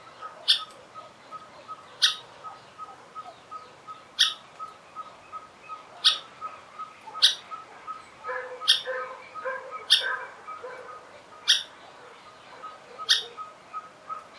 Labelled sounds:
Little Woodpecker (Veniliornis passerinus)
- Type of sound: call